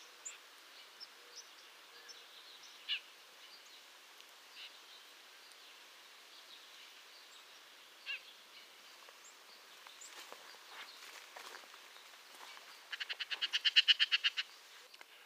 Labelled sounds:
Bullock's Oriole (Icterus bullockii)